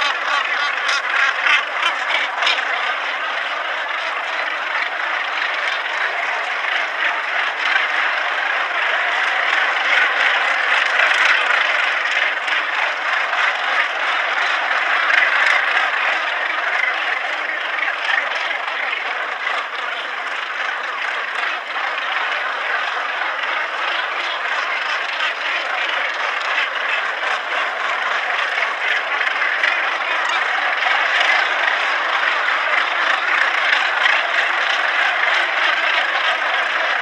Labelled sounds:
Northern Gannet (Morus bassanus)
- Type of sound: call